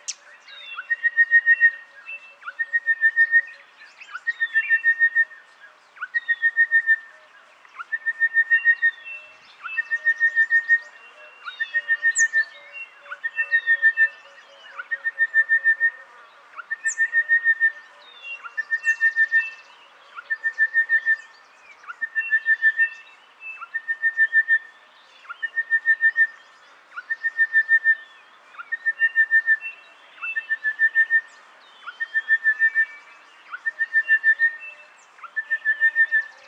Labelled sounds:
Orange-breasted Bushshrike (Chlorophoneus sulfureopectus)
- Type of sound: song